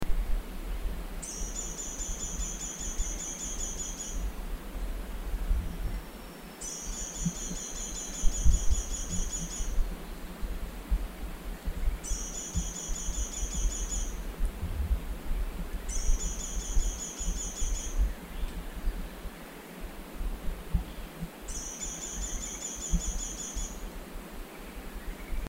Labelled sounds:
White-throated Hummingbird (Leucochloris albicollis)
- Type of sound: song
- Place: Monte Alegre, Telêmaco Borba, Paraná, Brazil
- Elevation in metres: 850
- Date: 2011-07-26 07:00
- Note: FNJV 29612 - Casa da Floresta